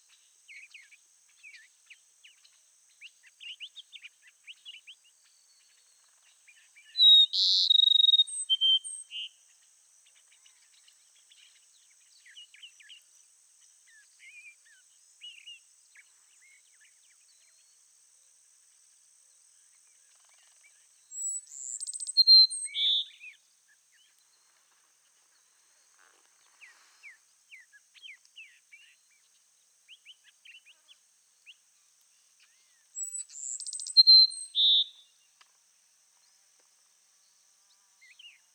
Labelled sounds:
Cassin's Sparrow (Peucaea cassinii)
- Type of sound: song